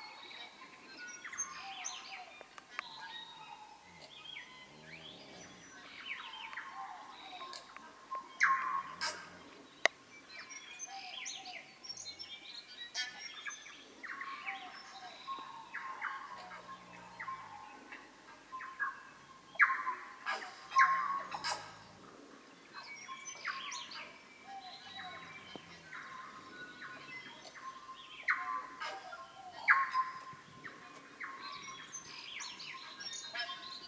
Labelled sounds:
Tui (Prosthemadera novaeseelandiae)
- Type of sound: dawn song